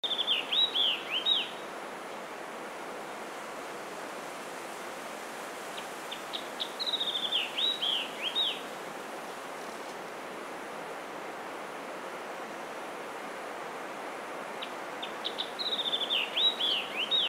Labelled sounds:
Yellow-eyed Babbler (Chrysomma sinense)
- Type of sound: call, song
- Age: adult
- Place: Dadra and Nagar Haveli Wildlife Sanctuary, India
- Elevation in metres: 70
- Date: 2020-09-02 08:00